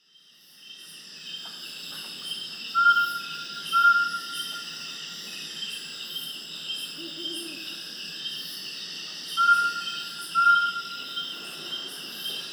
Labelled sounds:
Mountain Scops Owl (Otus spilocephalus)
- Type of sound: song
- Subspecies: latouchi
- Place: Thor Tip Waterfall Trail, Kaeng Krachan NP, Thailand
- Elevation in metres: 550
- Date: 2017-12-13 21:30